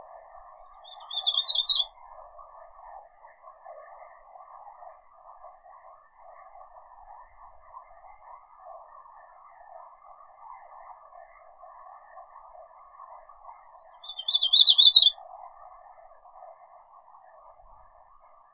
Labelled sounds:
Painted Whitestart (Myioborus pictus)
- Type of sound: song
- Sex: male
- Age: adult
- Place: Madera Canyon area, AZ, United States
- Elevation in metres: 1500
- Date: 2019-04-04 13:00
- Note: Tascam DR-05 and Audacity. Commonly called Painted Redstart in AOS